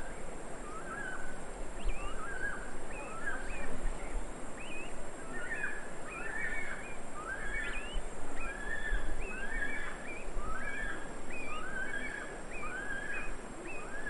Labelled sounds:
Red-throated Piping Guan (Pipile cujubi)
- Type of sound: call